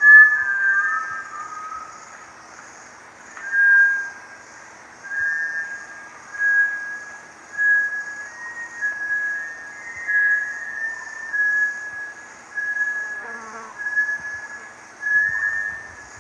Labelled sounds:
Bartlett's Tinamou (Crypturellus bartletti)